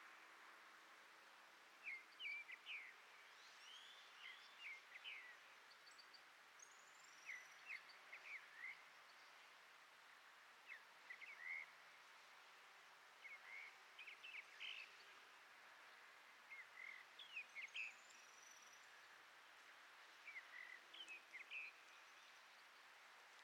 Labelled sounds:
Tropical Mockingbird (Mimus gilvus)
- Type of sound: song